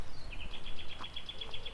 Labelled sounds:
Common Nightingale (Luscinia megarhynchos)
- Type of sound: song
- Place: Baix Camp (near Cambrils), Tarragona, Catalunya, Spain
- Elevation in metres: 0
- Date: 2020-06-07 10:30